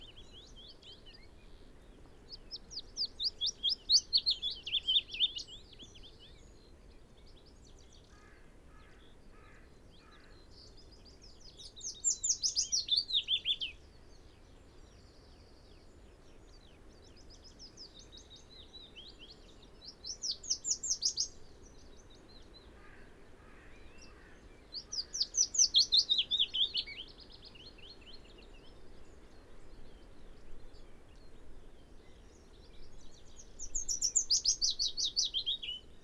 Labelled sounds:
Willow Warbler (Phylloscopus trochilus)
- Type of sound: song
- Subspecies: trochilus
- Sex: male
- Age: adult
- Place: Ryedale District, (near West Lutton), North Yorkshire, England, United Kingdom
- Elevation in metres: 100
- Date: 2022-04-16 06:56